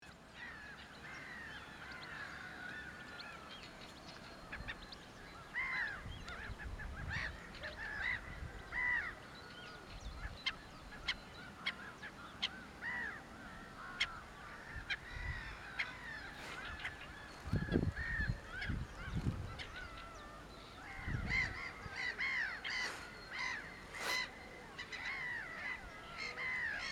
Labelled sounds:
Black-headed Gull (Chroicocephalus ridibundus)
- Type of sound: call, flight call
- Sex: female, male
- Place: Medyn, Pidvolochys'kyi district, Ternopil's'ka oblast, Ukraine
- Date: 2018-04-08 11:42